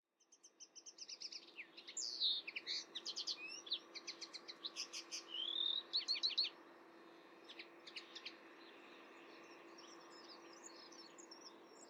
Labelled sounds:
Common Linnet (Linaria cannabina)
- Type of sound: song
- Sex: male
- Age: adult
- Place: Pont-audemer : Esat Papillons Blancs (La Véronne) (near Pont-Audemer), Eure, Normandie, France
- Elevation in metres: 10
- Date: 2024-04-20 13:04